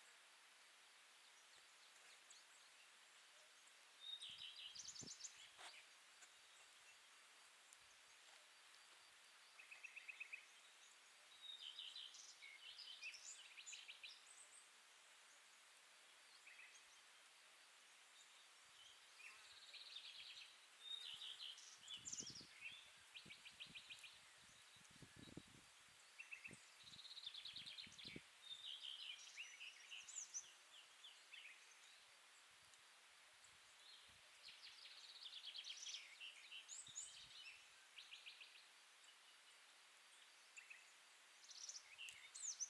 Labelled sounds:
Common Redstart (Phoenicurus phoenicurus)